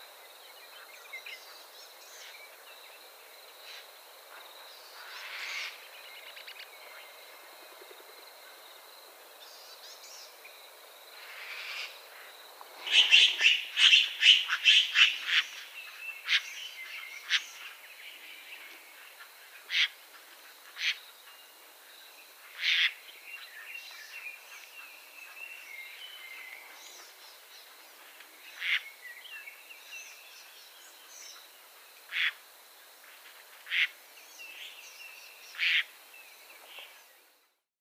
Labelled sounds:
Mexican Jay (Aphelocoma wollweberi)
- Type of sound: call
- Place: Chisos Basin, Big Bend National Park, Brewster Co., Texas, United States
- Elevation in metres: 1300
- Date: 2011-06-22 07:45